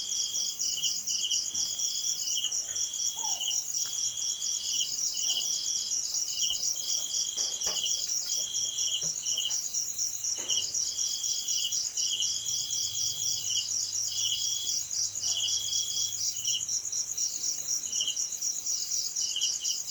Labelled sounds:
Collared Scops Owl (Otus lettia)
- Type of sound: song